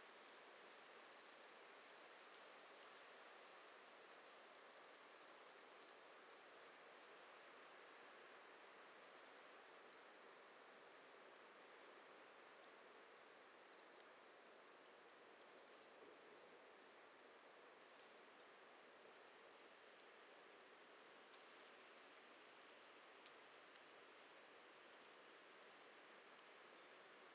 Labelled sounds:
Hazel Grouse (Tetrastes bonasia)
- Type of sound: song